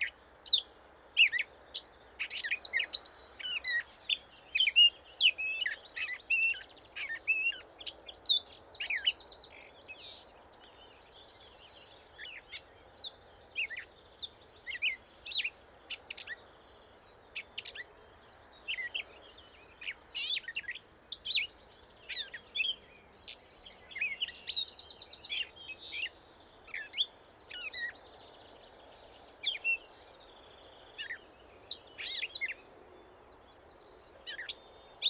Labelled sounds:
Grey Catbird (Dumetella carolinensis)
- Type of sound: song